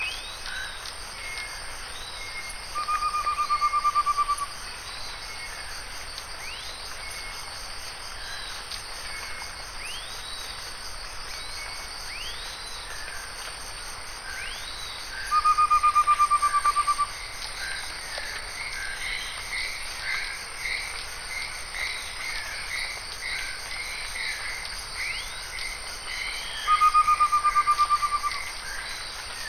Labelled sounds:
Amazonian Pygmy Owl (Glaucidium hardyi)
- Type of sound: song
- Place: Carajás, Salobo area, Pará, Brazil
- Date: 2005-01-14 17:00
- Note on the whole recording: ID certainty 100%. (Archiv. tape 354 side A track 40 seq. A)